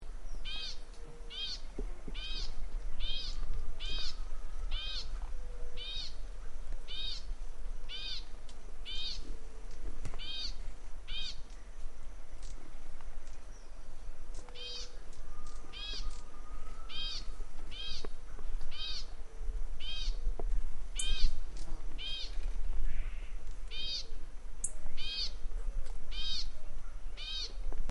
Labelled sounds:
Masked Gnatcatcher (Polioptila dumicola)
- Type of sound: call
- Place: Pantanal Wildlife Center, MT, Brazil
- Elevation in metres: 110
- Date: 2011-09-01 16:59
- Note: More typically Polioptila wheezy calls. Habitat is tropical deciduous woodland in dry season